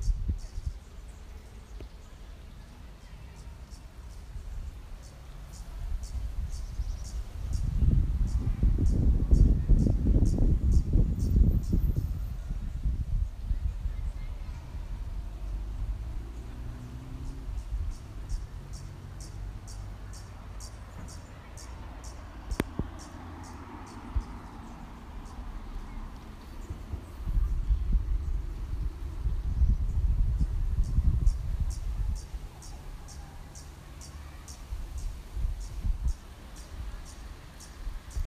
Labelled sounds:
Lesser Violetear (Colibri cyanotus)
- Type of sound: song